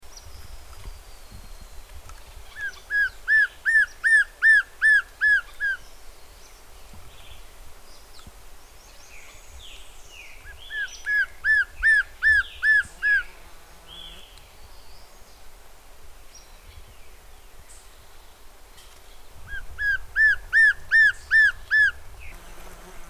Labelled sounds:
White-bearded Antshrike (Biatas nigropectus)
- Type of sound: call, song
- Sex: male
- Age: adult
- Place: Forestal Belga (Cruce Caballero), San Pedro, Misiones, Argentina
- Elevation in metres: 420
- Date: 2019-10-23 16:00
- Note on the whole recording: Aves Argentinas/AOP (Informe Aves Forestal Belga: especie 20). BLL538-48. ca. 8 km al W del campamento Yacutoro (arroyo Toro). Agradecimiento por play back a Patricio Ramírez Llorens